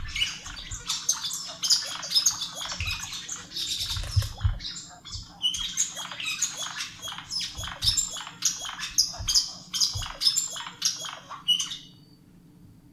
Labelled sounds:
Long-tailed Sabrewing (Pampa excellens)
- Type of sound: song
- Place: Perla de San Martín, Mexico
- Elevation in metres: 750
- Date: 2021-11-15 08:00